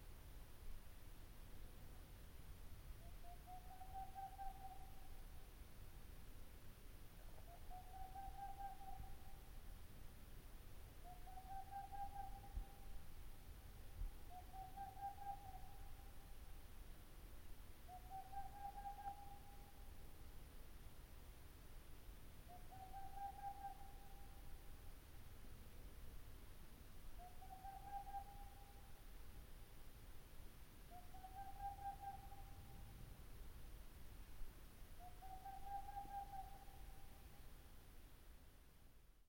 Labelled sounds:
Boreal Owl (Aegolius funereus)
- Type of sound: song